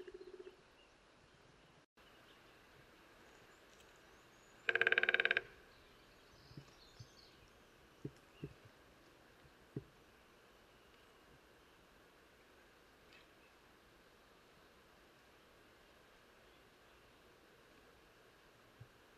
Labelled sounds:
Acorn Woodpecker (Melanerpes formicivorus)